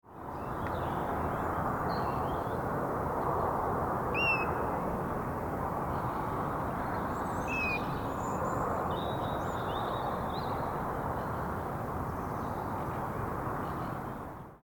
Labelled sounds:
European Golden Plover (Pluvialis apricaria)
- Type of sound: flight call, nocturnal flight call
- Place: Pihlajamäki, Helsinki, Uusimaa, Finland
- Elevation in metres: 40
- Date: 2019-04-23 03:23